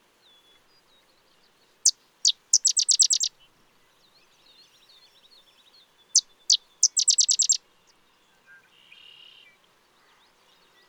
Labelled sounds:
Sedge Wren (Cistothorus stellaris)